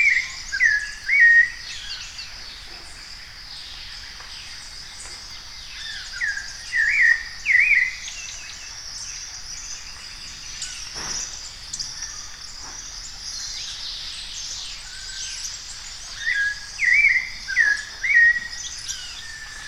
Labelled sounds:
Spectacled Thrush (Turdus nudigenis)
- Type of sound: song